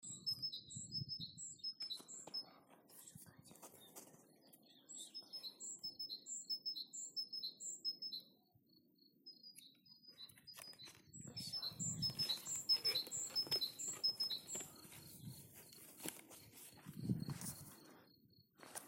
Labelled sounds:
Great Tit (Parus major)
- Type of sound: song
- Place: Pervomaiske, Mykolaiv Oblast, Ukraine
- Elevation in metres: 80
- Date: 2021-05-10 10:30
- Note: Запись не была изменена. Место обитания: лесополоса